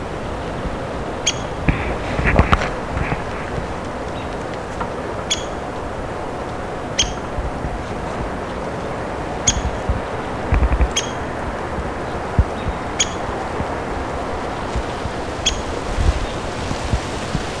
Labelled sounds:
Downy Woodpecker (Dryobates pubescens)
- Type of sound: call
- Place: United States Michigan, Metro Beach Metropark, United States
- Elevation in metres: 175
- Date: 2007-02-21